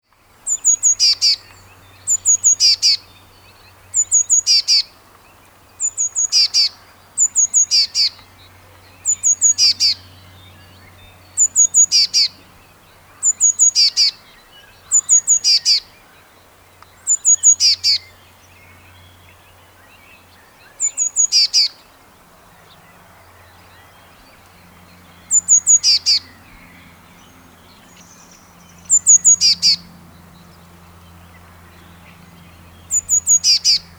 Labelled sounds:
Eurasian Blue Tit (Cyanistes caeruleus)
- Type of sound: call
- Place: Naturpark Stromberg-Heuchelberg, Baden-Württemberg, Germany
- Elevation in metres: 320
- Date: 2015-04-14
- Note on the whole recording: Two birds on young tree, one bird calling (at me?). Hedge row close to edge of forest. Early evening